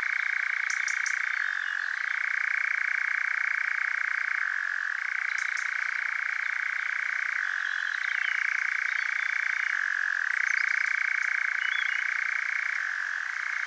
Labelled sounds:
European Nightjar (Caprimulgus europaeus)
- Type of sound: song